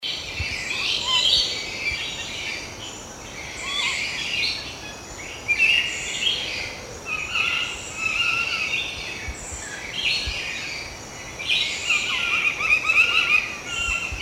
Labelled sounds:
Song Parrot (Geoffroyus heteroclitus)
- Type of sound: call
- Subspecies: heteroclitus
- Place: lower Baranaigasi Ridge, Makira, Solomon Islands
- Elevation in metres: 400
- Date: 2006-12-09 06:40
- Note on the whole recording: Id? Not seen. Tape ref. B 210-225